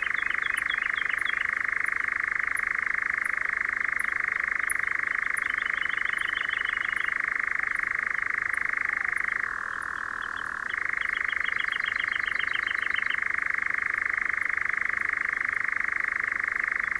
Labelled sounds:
European Nightjar (Caprimulgus europaeus)
- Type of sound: song